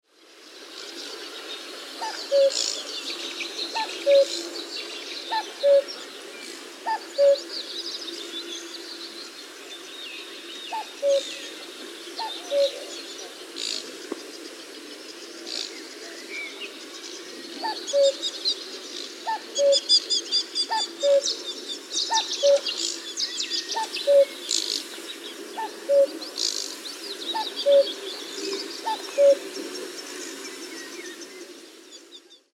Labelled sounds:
Common Cuckoo (Cuculus canorus)
- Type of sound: call
- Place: Werkendam, Land van Altena, Noord-Brabant, Netherlands
- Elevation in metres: 0
- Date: 2019-06-16 08:30